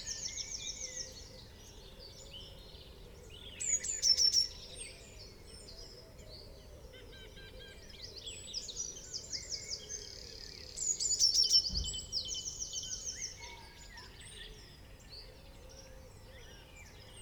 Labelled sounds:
Eurasian Blue Tit (Cyanistes caeruleus)
- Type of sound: song